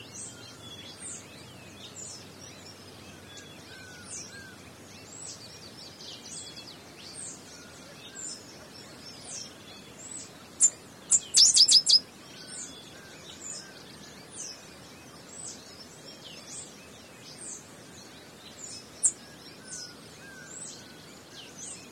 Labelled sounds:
Pale-headed Brushfinch (Atlapetes pallidiceps)
- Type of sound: subsong